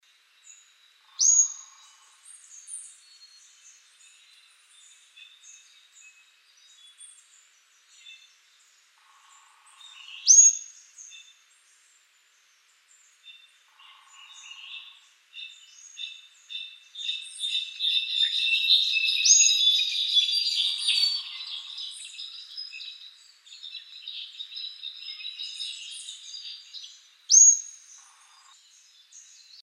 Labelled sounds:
Yellowish Flycatcher (Empidonax flavescens)
- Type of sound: call
- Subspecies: salvini
- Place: Campamento El Triunfo, Chiapas, Mexico
- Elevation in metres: 2000
- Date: 2015-03-25 07:13
- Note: male position note